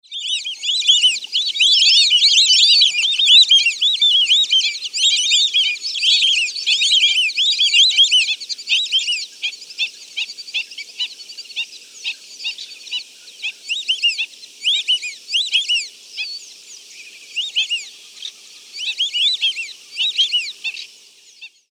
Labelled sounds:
White-faced Whistling Duck (Dendrocygna viduata)
- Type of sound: call
- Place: Bushwillow Estate, Vaalkop Dam Nature Reserve, near Beestekraal, North West, South Africa
- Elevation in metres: 1000
- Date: 2015-12-30 09:00
- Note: The typical whistled calls after which this species is named, by a group of birds resting on the shore of the dam